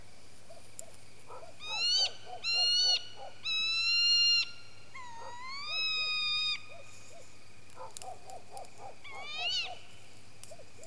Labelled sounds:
Tawny Owl (Strix aluco)
- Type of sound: call
- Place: Arrondissement de Carpentras (near Mormoiron), Vaucluse, Provence-Alpes-Côte d'Azur, France
- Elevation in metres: 240
- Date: 2023-08-17 03:00